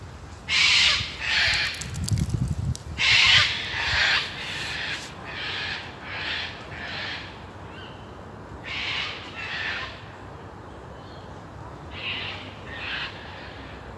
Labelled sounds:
Sulphur-crested Cockatoo (Cacatua galerita)
- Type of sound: call
- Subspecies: galerita
- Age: adult
- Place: Royal Botanic Garden Sydney (near Sydney), Council of the City of Sydney, New South Wales, Australia
- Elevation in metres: 10
- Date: 2020-08-16 16:08